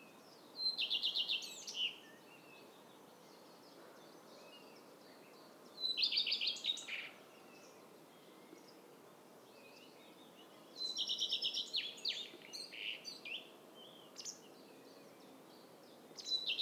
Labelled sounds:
Common Redstart (Phoenicurus phoenicurus)
- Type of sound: song